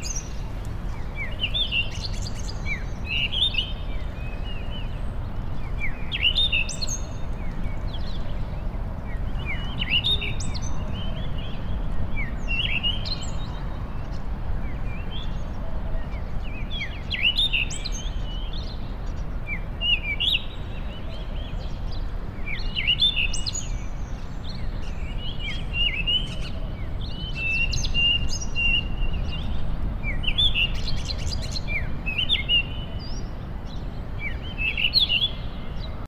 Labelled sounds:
Cape Robin-Chat (Cossypha caffra)
- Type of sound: call